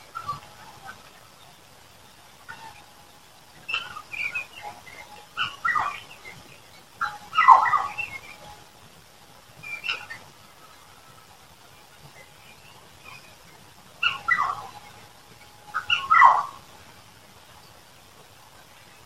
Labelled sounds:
Eurasian Jay (Garrulus glandarius)